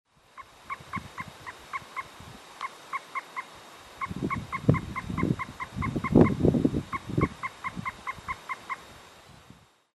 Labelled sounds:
Blackish Tapaculo (Scytalopus latrans)
- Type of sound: call
- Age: adult
- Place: Belén, Nabón, Azuay, Ecuador
- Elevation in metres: 2900
- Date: 2019-11-02 08:30